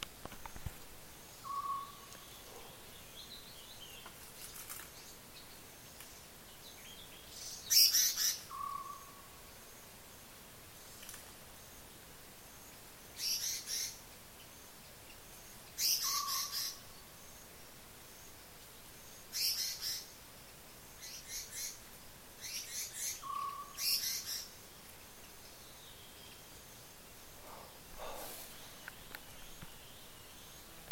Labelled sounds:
Annobon Paradise Flycatcher (Terpsiphone smithii)
- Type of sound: masl approx call
- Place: Near Pico Lago Annobon Island, Equatorial Guinea
- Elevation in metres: 350
- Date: 2016-10-22 18:00